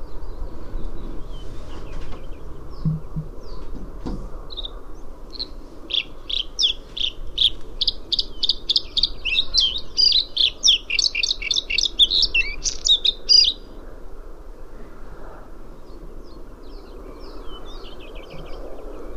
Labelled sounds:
Bluethroat (Luscinia svecica)
- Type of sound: song